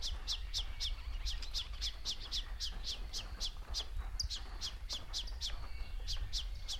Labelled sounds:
Greater Double-collared Sunbird (Cinnyris afer)
- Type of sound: song
- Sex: male
- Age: adult
- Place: Wild Fig Farm, Wild Fig Country Estate, South Africa
- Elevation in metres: 900
- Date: 2018-12-24 09:30